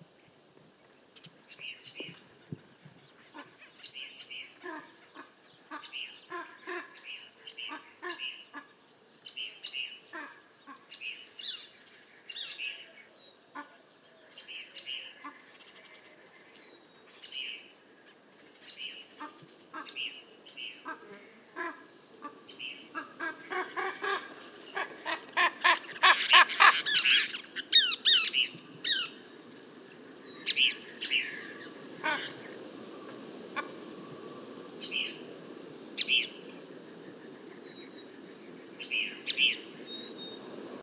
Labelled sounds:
Northern Raven (Corvus corax)